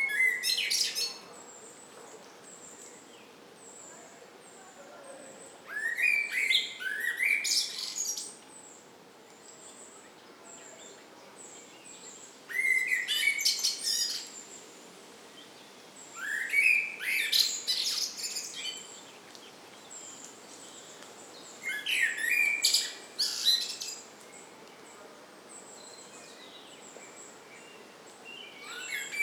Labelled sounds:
Common Blackbird (Turdus merula)
- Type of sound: song